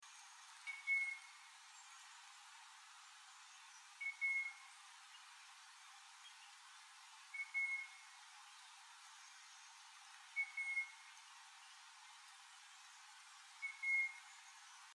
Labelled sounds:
Equatorial Antpitta (Grallaria saturata)
- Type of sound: song
- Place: Laguna del Buey, Colombia
- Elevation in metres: 3200
- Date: 2017-09-23 14:30
- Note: En bosque enano a orilla de la laguna, muy cerca pero no se dejo observar